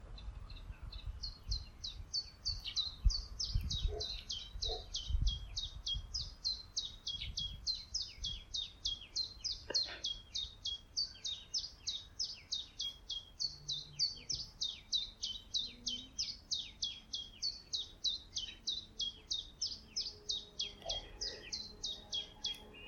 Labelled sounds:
Common Chiffchaff (Phylloscopus collybita)
- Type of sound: song
- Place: Nara Fish Farm Ponds (Нарские пруды), Russian Federation
- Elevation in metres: 170
- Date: 2020-06-27 08:30